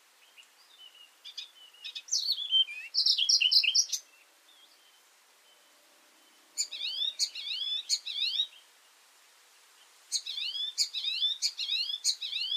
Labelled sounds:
Icterine Warbler (Hippolais icterina)
- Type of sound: song